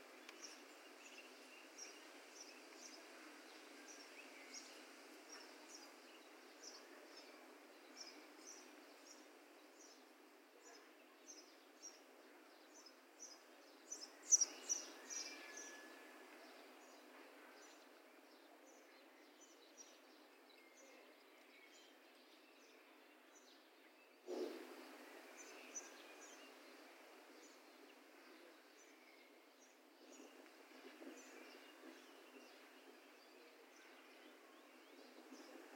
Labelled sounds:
House Sparrow (Passer domesticus)